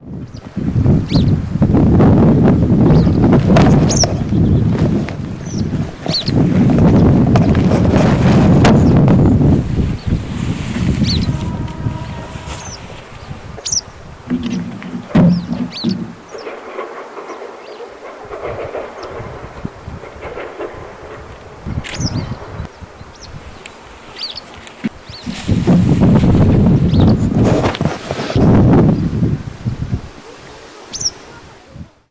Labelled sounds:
Western Yellow Wagtail (Motacilla flava)
- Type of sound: call
- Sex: female
- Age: adult
- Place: Tazovsky, Tazovsky District, Yamalo-Nenetskiy, Russian Federation
- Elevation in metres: 30
- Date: 2017-07-07 18:30